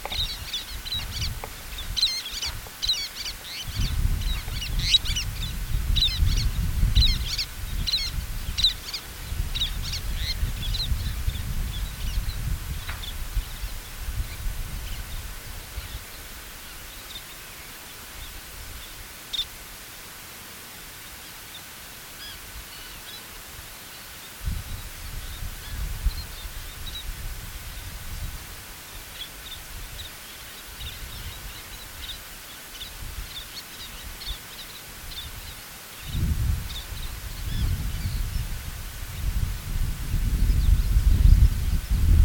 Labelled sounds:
Least Tern (Sternula antillarum)
- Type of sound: song
- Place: Sandy Hook, Monmouth Co., NJ, United States
- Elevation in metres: 0
- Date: 2020-06-05 08:00